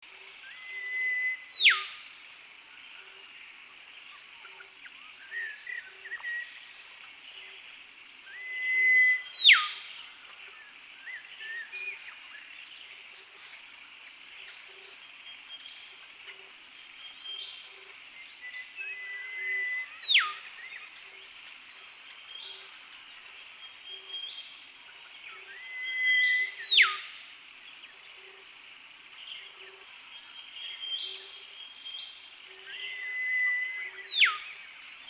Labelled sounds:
Olive Whistler (Pachycephala olivacea)
- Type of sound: song
- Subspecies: apatetes
- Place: South Bruny Island, TAS, Australia
- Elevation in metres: 80
- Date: 2009-11-06